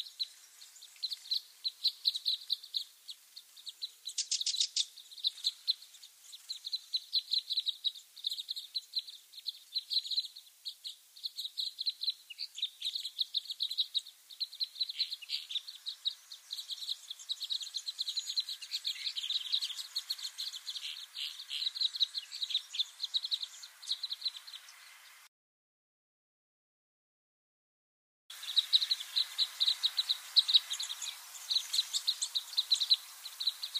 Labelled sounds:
Red Crossbill (Loxia curvirostra)